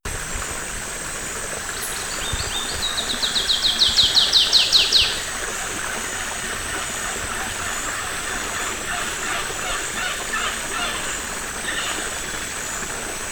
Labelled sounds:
Buff-rumped Warbler (Myiothlypis fulvicauda)
- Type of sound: call, song
- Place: Torti, San Francisco Nature Reserve, Panama
- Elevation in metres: 320
- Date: 2017-02-09 18:09
- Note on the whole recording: Warbler was on rocks along a creek about 10 m from me, doing a lot of tail-spreading. Songs at 0:01, 0:13, 1:36, 1:51; pick notes at 0:43, 0:45, 1:25, 1:27, 1:29